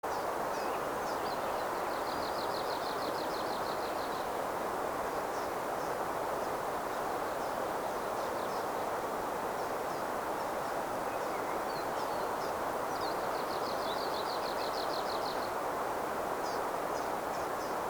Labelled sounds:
Arctic Warbler (Phylloscopus borealis)
- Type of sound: song
- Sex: male
- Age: adult
- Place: Momskiy Natsional'nyy Ulus, Sakha Republic, Russian Federation
- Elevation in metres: 420
- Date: 2021-06-16 21:30